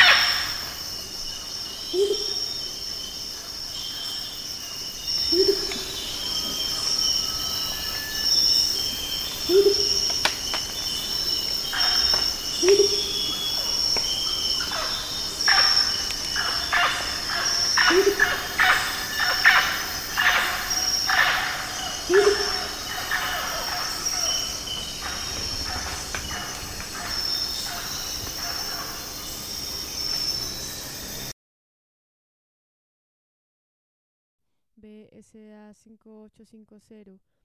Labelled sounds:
Amazonian Motmot (Momotus momota)